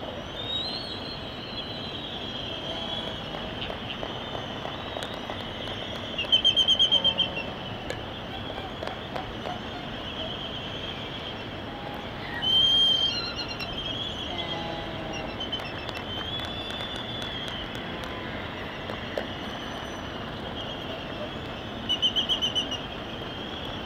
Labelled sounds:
Laysan Albatross (Phoebastria immutabilis)